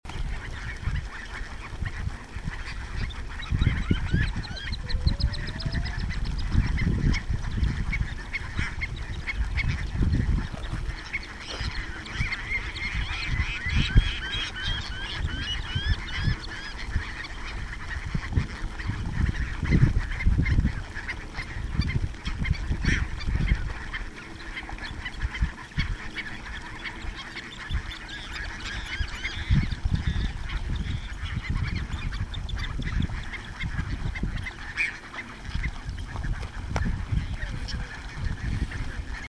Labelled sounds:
Bonaparte's Gull (Chroicocephalus philadelphia)
- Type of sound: call
- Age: adult
- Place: Mecca, Riverside County, California, United States
- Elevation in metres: -70
- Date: 2020-01-01 11:30
- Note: There is currently close to 1000 Bonaparte's Gulls at this location at the Salton Sea. The little harbor must have more fresh water as many birds come in to the harbor to bathe and drink. There was about 100 BOGUs in the harbor at all times, but groups went out to sea to gather in groups about 30 meters off shore. As the birds flushed for whatever reason it would get loud with their calls; yet then they would get suddenly quiet as well